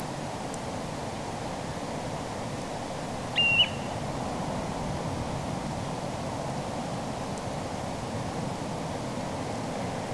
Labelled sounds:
Common Ringed Plover (Charadrius hiaticula)
- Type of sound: nocturnal flight call
- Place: Ireland (near Ballyvoge), Cork, County Cork, Ireland
- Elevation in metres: 50
- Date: 2021-09-17 02:30